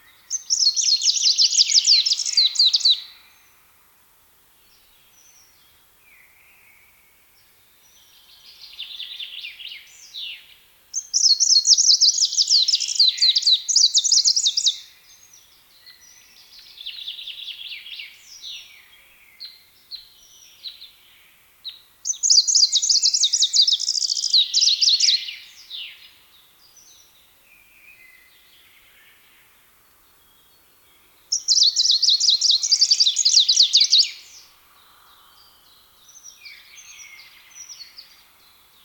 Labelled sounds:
Greenish Warbler (Phylloscopus trochiloides)
- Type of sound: song